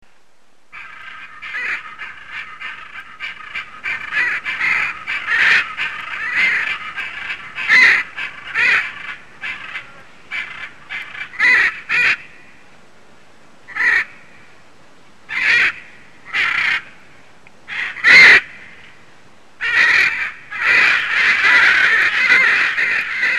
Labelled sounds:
Hyacinth Macaw (Anodorhynchus hyacinthinus)
- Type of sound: call, flight call
- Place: Fazenda Rio Negro, Pantanal, Mato Grosso do Sul, Brazil
- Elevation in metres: 100
- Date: 2003-04-02 16:00